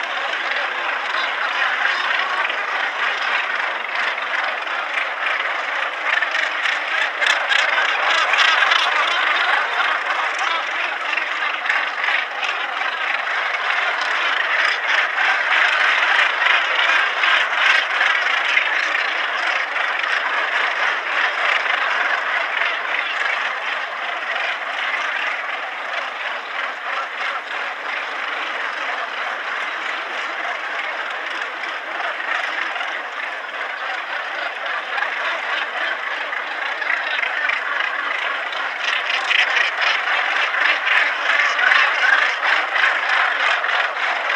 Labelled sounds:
Northern Gannet (Morus bassanus)
- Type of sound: call